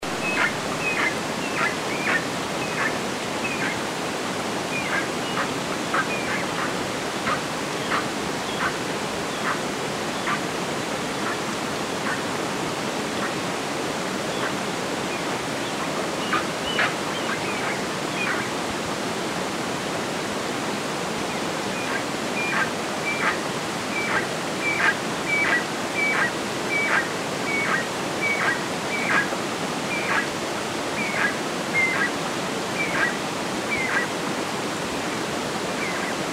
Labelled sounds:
Red-faced Guan (Penelope dabbenei)
- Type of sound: call
- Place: Parque Provincial Potrero de Yala, Jujuy, Argentina
- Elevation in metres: 1600
- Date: 2009-03-09
- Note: Five birds flushed from brushy and epiphyte laden trees next to a small river. SouthAmerica/Argentina/northwestargentina.php